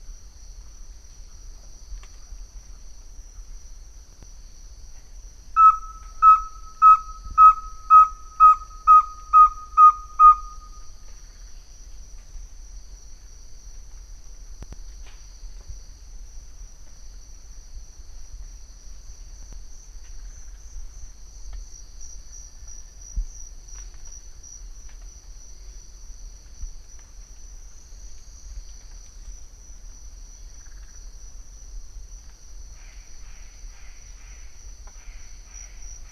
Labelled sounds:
Rusty-belted Tapaculo (Liosceles thoracicus)
- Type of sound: song